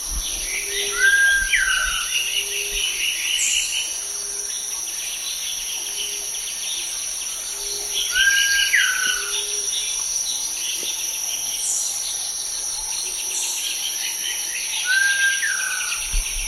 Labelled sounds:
Large Wren-Babbler (Turdinus macrodactylus)
- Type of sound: song
- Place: Taman Negara, Pahang, Malaysia
- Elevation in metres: 100
- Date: 2014-07-31 08:30